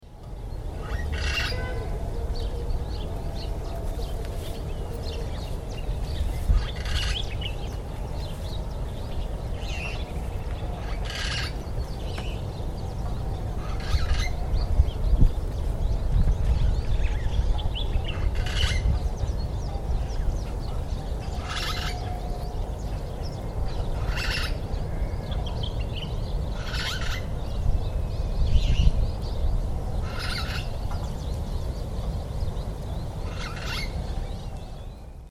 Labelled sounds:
Long-tailed Glossy Starling (Lamprotornis caudatus)
- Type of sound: call
- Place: Technopôle, Dakar, Senegal
- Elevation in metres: 1
- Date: 2013-01-13 11:00